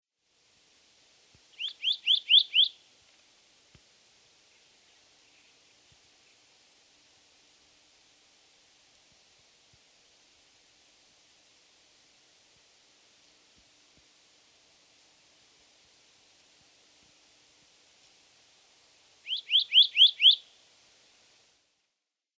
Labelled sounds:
Olive Warbler (Peucedramus taeniatus)
- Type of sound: song
- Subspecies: arizonae
- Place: Mingus Mountain, Yavapai County, Arizona, United States
- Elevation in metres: 2300
- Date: 2011-04-30 13:52
- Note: Given by a bird in yellow plumage (i.e. not an adult male)